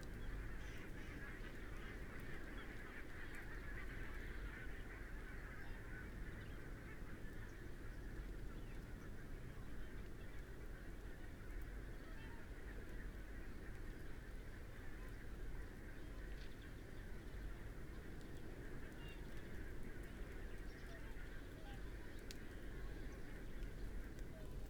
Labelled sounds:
Barnacle Goose (Branta leucopsis)